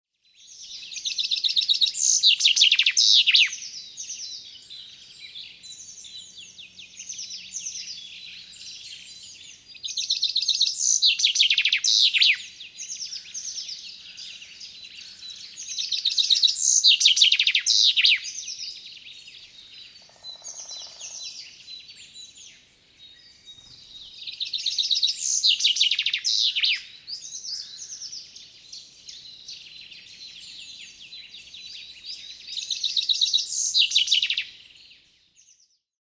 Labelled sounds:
Common Chaffinch (Fringilla coelebs)
- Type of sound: song
- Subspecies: transcaspia
- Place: Darkesh, Maneh Va Samalqan, North Khorasan Province, Iran
- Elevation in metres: 1600
- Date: 2022-04-30 05:45